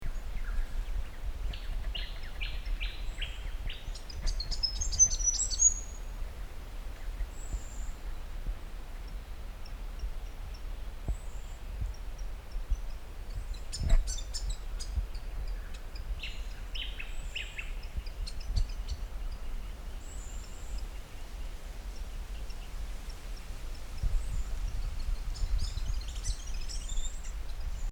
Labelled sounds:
Grey Fantail (Rhipidura albiscapa)
- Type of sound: song
- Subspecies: alisteri
- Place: Mogo Creek, Yengo National Park, New South Wales, Australia
- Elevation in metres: 240